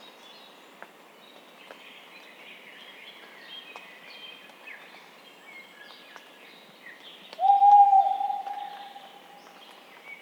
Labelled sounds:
Tawny Owl (Strix aluco)
- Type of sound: song